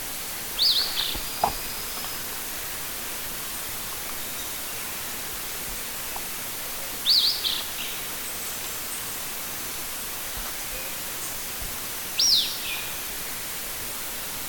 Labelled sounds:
Caribbean Elaenia (Elaenia martinica)
- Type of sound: call, song
- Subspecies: martinica
- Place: Quilesse Forest Reserve, west of Micoud, St. Lucia, St Lucia
- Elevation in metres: 270
- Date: 1994-04-25